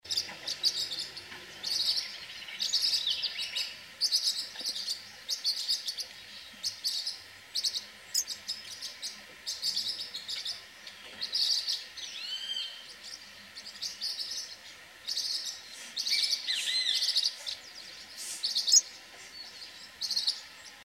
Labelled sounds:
Spectacled Parrotlet (Forpus conspicillatus)
- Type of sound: song
- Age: adult
- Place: Fusagasugá, Cundinamarca, Barrio Manila, Colombia
- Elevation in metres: 1700
- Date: 2020-09-11 13:00
- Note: In couple